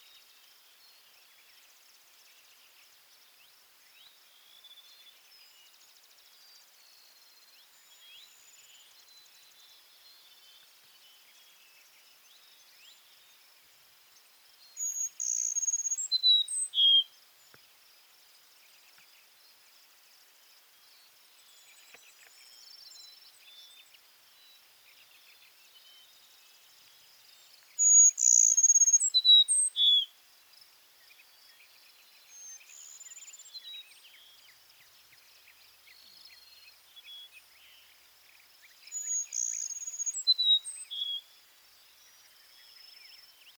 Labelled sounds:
Cassin's Sparrow (Peucaea cassinii)
- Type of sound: song